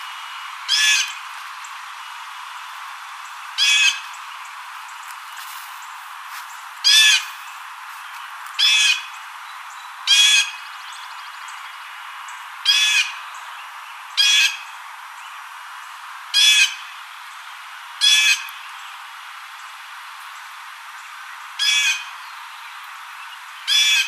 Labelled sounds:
Blue Jay (Cyanocitta cristata)
- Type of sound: call